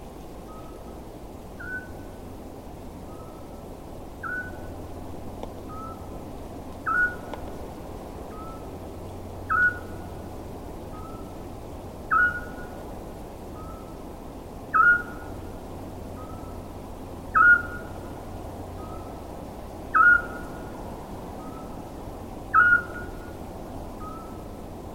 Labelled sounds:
Eurasian Scops Owl (Otus scops)
- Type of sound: song
- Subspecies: scops
- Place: Île de Ré, France
- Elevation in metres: 0
- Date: 2014-04-15 23:00